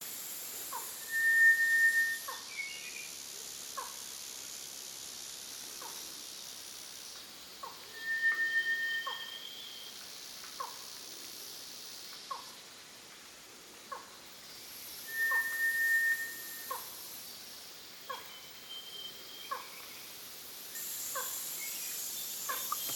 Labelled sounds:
Cryptic Forest Falcon (Micrastur mintoni)
- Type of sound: call
- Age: adult
- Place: Sinop, Mato Grosso, Estrada Clotilde, Brazil
- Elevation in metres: 380
- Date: 2022-09-23 10:06
- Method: in the hand